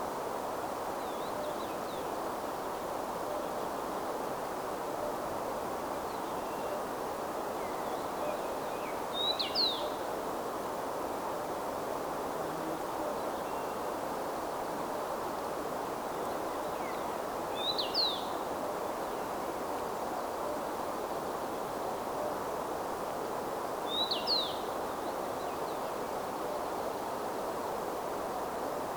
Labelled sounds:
Common Rosefinch (Carpodacus erythrinus)
- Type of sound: song